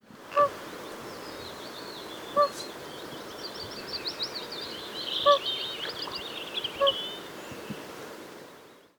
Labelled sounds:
Whooper Swan (Cygnus cygnus)
- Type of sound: call
- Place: Ulsváhke, Hamarøy, Nordland, Norway
- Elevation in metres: 220
- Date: 2021-06-08 16:30
- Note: Pair in breeding territory